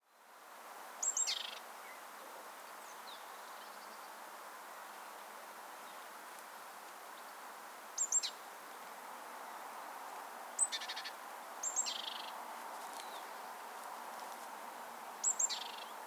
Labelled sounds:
Great Tit (Parus major)
- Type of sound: call
- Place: Ardetzenberg, Feldkirch, Vorarlberg, Austria
- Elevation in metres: 550
- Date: 2022-01-23 11:30
- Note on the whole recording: some individuals of Great Tits (Parus major), focused on 2 males hopping around each other on a twig (part 4), the two males are calling differently, in the end one male flies off, without struggling